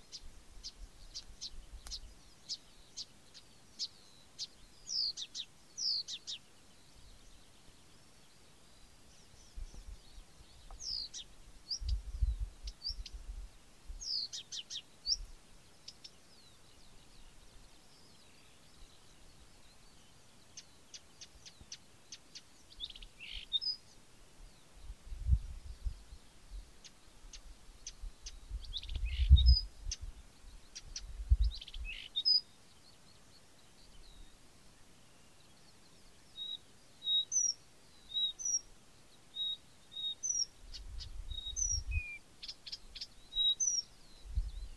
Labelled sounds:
Blyth's Reed Warbler (Acrocephalus dumetorum)
- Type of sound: song